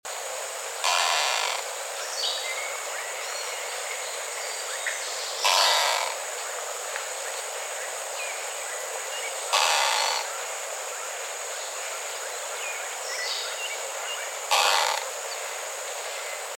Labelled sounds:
Greater Ani (Crotophaga major)
- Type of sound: call
- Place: Galeta mangroves, Colon province, Panama
- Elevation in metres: 0
- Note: also in background: Lesser Greenlet (?)